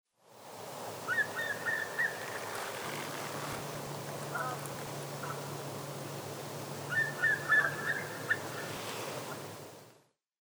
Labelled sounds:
White-tailed Eagle (Haliaeetus albicilla)
- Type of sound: song
- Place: Söderfors area, Sweden
- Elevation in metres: 50
- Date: 2012-03-24 10:00
- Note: Pair flying by, calling